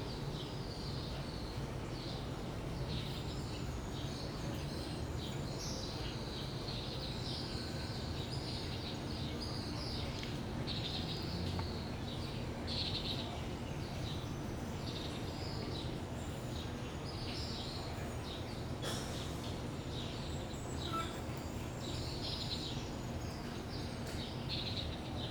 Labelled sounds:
Antillean Nighthawk (Chordeiles gundlachii)
- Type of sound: call